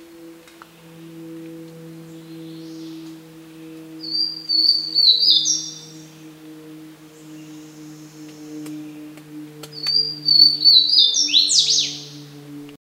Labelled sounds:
Swainson's Warbler (Limnothlypis swainsonii)
- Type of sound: song